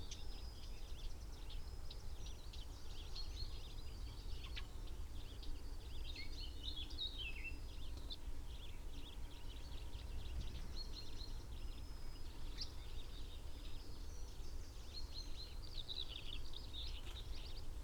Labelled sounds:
Common Whitethroat (Curruca communis)
- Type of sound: song